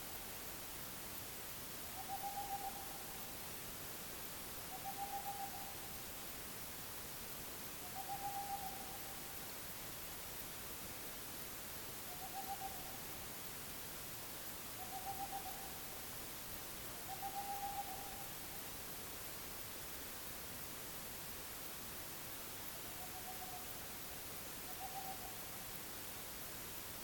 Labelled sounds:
Boreal Owl (Aegolius funereus)
- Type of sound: song